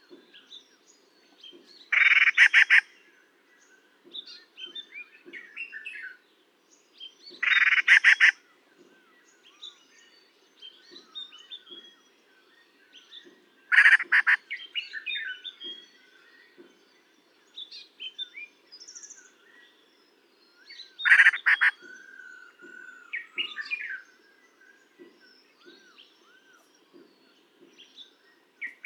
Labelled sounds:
Grey Treepie (Dendrocitta formosae)
- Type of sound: call